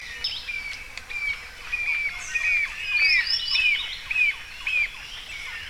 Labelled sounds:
Sclater's Antwren (Myrmotherula sclateri)
- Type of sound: song
- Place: Rio Cristalino Jungle Lodge, Mato Grosso, Brazil
- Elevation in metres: 200
- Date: 2005-07-21 09:00